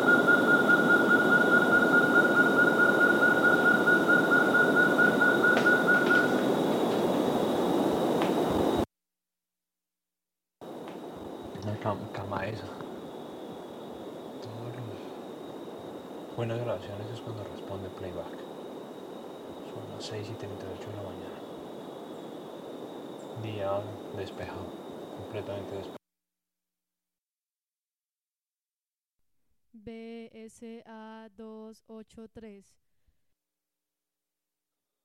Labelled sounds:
Schwartz's Antthrush (Chamaeza turdina)
- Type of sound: song